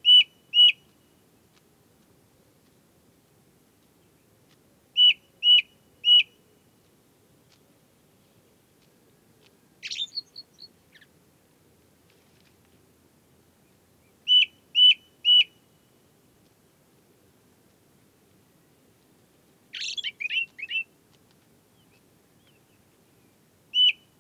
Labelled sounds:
Ring Ouzel (Turdus torquatus)
- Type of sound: song